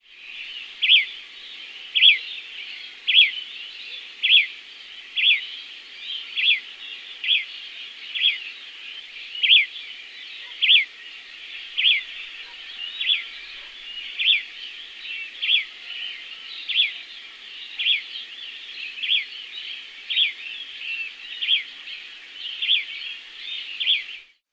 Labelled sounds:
Chilean Elaenia (Elaenia chilensis)
- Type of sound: song
- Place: El Bolsón, Bariloche, Río Negro, Argentina
- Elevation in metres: 360
- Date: 2019-01-23 06:00
- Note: BLL510-02